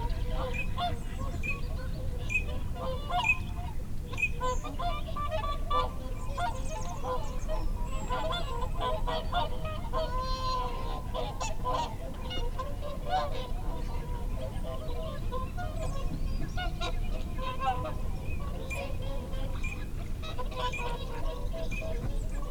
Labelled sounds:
Whooper Swan (Cygnus cygnus)